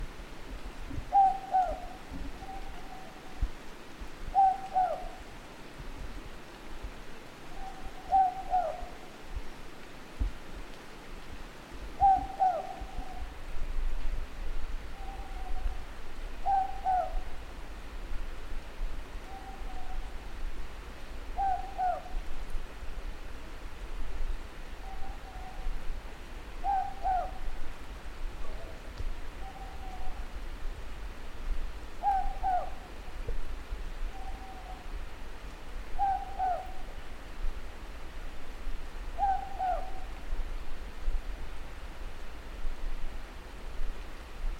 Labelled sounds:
Morepork (Ninox novaeseelandiae)
- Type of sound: song
- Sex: male
- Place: Paringa, Westland District, West Coast, New Zealand
- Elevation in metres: 30
- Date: 2018-01-24 23:30
- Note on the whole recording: 2d male in background